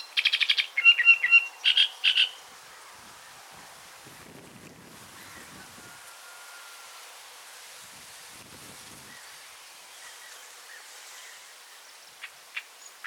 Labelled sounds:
Great Reed Warbler (Acrocephalus arundinaceus)
- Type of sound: song